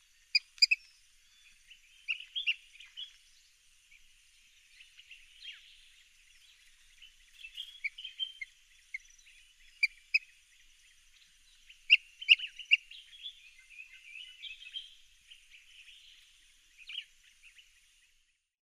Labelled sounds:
Rosy Bee-eater (Merops malimbicus)